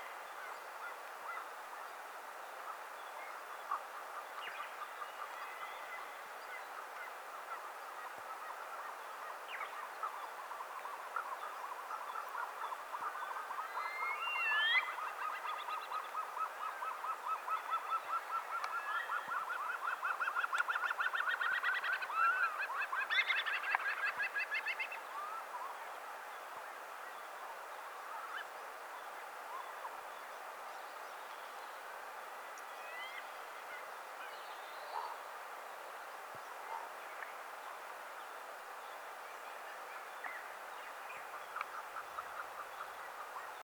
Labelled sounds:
Altai Snowcock (Tetraogallus altaicus)